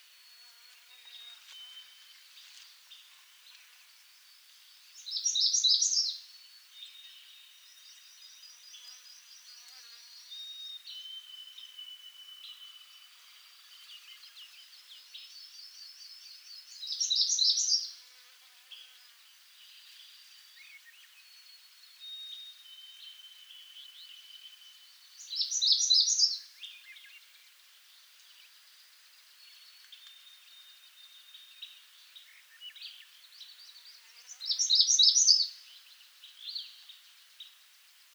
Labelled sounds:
Alder Flycatcher (Empidonax alnorum)
- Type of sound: call